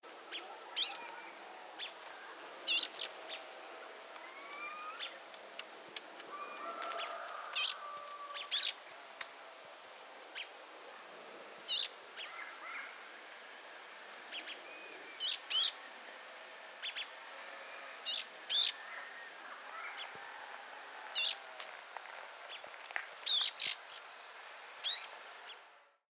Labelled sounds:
White-shouldered Tanager (Loriotus luctuosus)
- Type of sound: call
- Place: Mana Dulce, Cundinamarca, Colombia
- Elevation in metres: 380
- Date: 2018-07-22 17:30